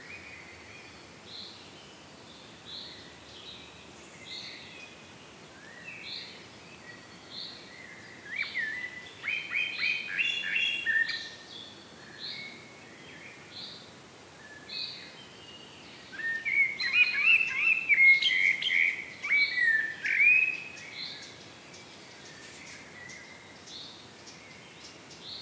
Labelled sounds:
Common Blackbird (Turdus merula)
- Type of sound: song